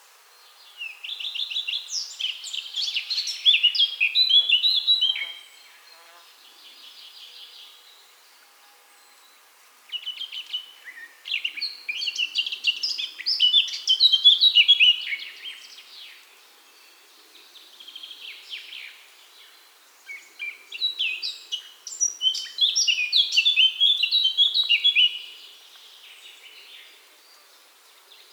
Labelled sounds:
Eurasian Blackcap (Sylvia atricapilla)
- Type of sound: song